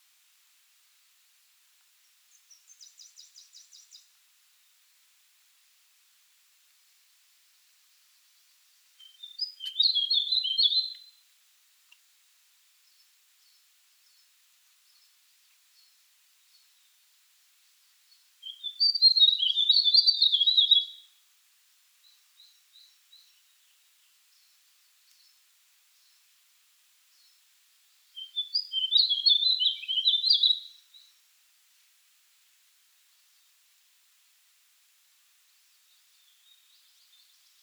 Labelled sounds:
Slaty-backed Flycatcher (Ficedula erithacus)
- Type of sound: song